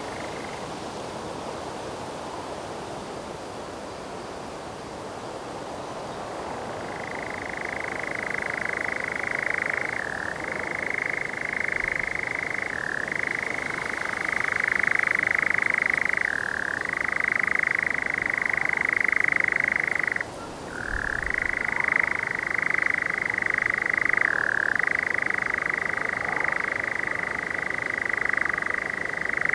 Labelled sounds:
European Nightjar (Caprimulgus europaeus)